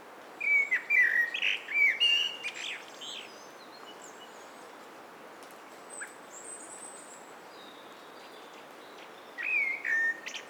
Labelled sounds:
Common Blackbird (Turdus merula)
- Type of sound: song